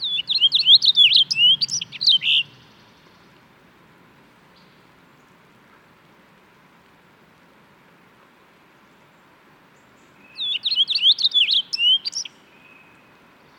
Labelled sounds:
Purple Finch (Haemorhous purpureus)
- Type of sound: song